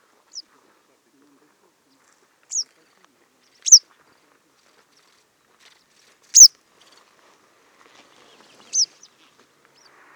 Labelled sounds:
Western Yellow Wagtail (Motacilla flava)
- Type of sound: flight call
- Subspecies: leucocephala
- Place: Altanteel, Zereg, Khovd, Mongolia
- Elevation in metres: 1100
- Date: 2022-09-02 09:30